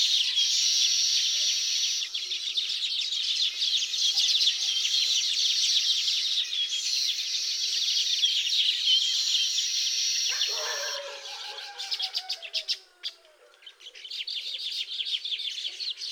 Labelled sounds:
Baya Weaver (Ploceus philippinus)
- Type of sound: call